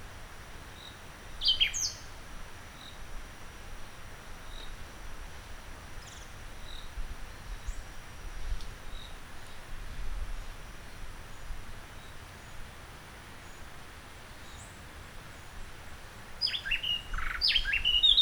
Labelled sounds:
Bay Wren (Cantorchilus nigricapillus)